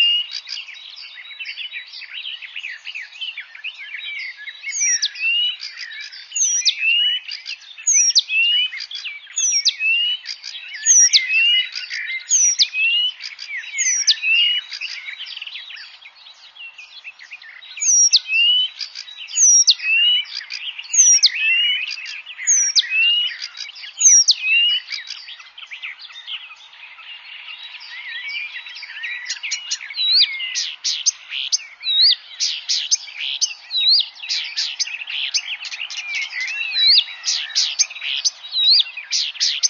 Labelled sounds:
Blyth's Reed Warbler (Acrocephalus dumetorum)